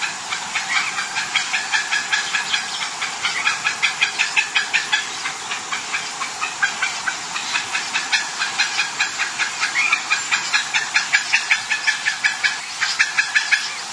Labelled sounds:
Grey-cowled Wood Rail (Aramides cajaneus)
- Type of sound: call